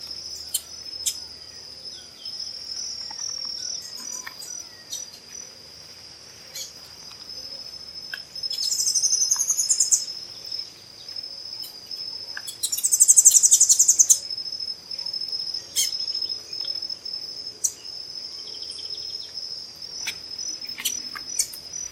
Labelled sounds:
Guira Tanager (Hemithraupis guira)
- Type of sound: call, duet, song
- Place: Reserva do Setor Sítio de Recreio Caraíbas-Goiânia, Goiás, Brazil
- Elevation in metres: 750
- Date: 2022-03-01 7:41